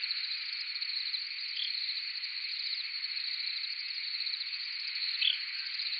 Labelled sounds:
Baillon's Crake (Zapornia pusilla)
- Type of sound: flight call
- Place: Belz, Morbihan, Bretagne, France
- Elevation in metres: 10
- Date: 2019-05-18 23:00